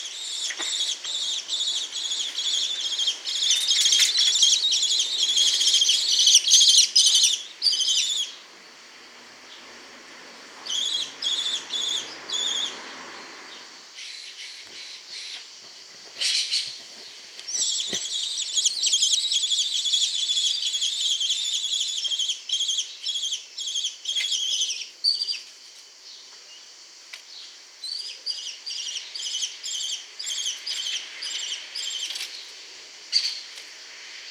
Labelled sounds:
Lesser Kestrel (Falco naumanni)
- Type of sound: begging call, call
- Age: juvenile
- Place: Saint-Pons-de-Mauchiens, Hérault, Occitanie, France
- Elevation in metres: 90
- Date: 2017-07-02 09:00